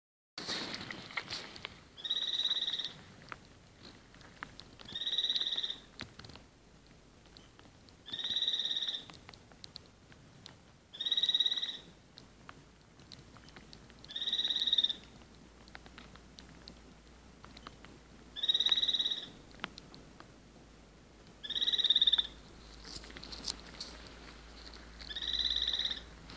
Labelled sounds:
Spillmann's Tapaculo (Scytalopus spillmanni)
- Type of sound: call
- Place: Cauca; Parque Nacional Natural Purace, Colombia
- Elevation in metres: 3100
- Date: 2014-09-18 09:00